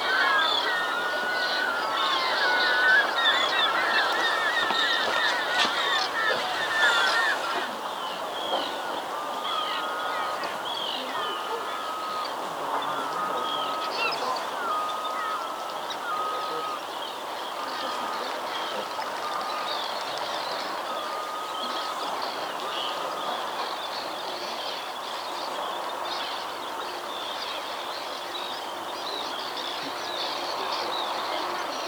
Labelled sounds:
Glaucous Gull (Larus hyperboreus)